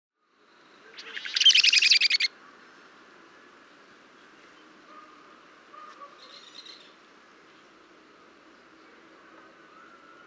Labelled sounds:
Spectacled Weaver (Ploceus ocularis)
- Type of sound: call
- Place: Negash lodge, Ethiopia
- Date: 2015-12-21 9:00